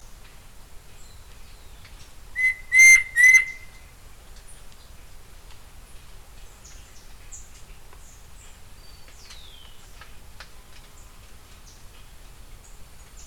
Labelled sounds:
Yellow-breasted Antpitta (Grallaria flavotincta)
- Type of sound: song
- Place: Paz de las Aves, Pichincha, Ecuador
- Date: 2006-02-24 09:00
- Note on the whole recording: ID certainty 100%. (Archiv. tape 194 side B track 31 seq. A)